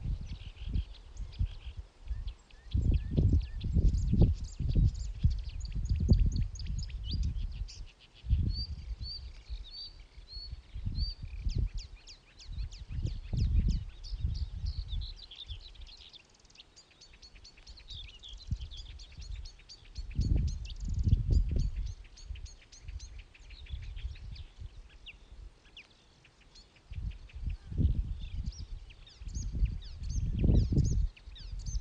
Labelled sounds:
Marsh Warbler (Acrocephalus palustris)
- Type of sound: song